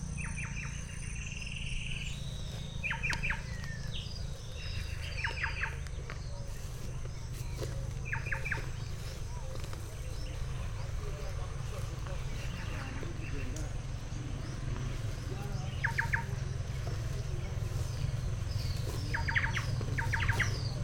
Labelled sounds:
Papyrus Gonolek (Laniarius mufumbiri)
- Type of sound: call
- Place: Queen Elizabeth National Park, Bushenyi, Western Region, Uganda
- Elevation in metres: 950
- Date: 2020-03-10 09:00